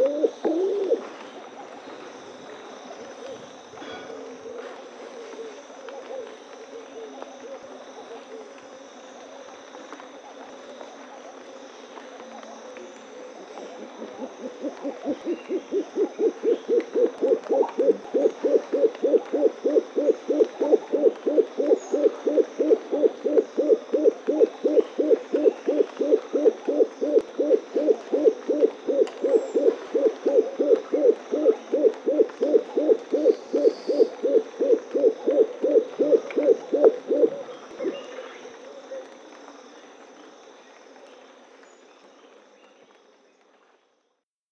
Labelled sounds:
Speckled Pigeon (Columba guinea)
- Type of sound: song